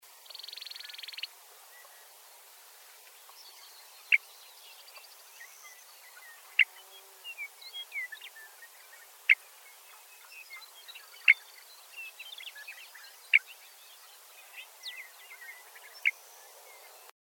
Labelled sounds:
Western Meadowlark (Sturnella neglecta)
- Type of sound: call
- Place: Lostwood NWR, ND, United States
- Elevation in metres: 700
- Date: 2007-05-27 08:15